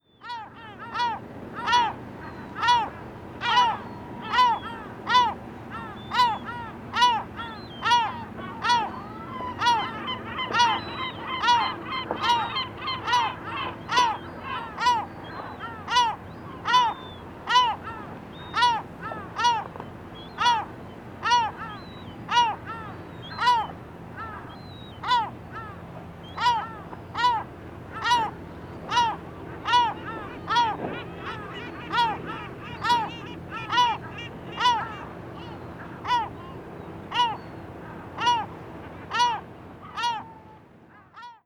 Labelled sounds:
Yellow-legged Gull (Larus michahellis)
- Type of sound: call
- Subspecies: michahellis
- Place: Iles du Frioul, Marseille, Bouches-du-Rhône, Provence-Alpes-Côte d'Azur, France
- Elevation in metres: 30
- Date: 2015-05-24 11:00